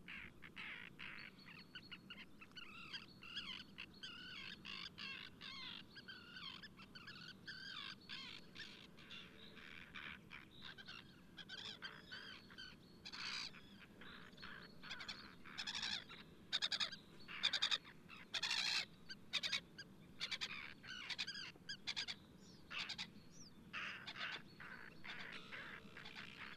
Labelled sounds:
Black-headed Gull (Chroicocephalus ridibundus)
- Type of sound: call
- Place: Lewsze Peatworks, Podlaskie Voivodeship, Poland
- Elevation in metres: 140
- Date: 2017-07-08 15:30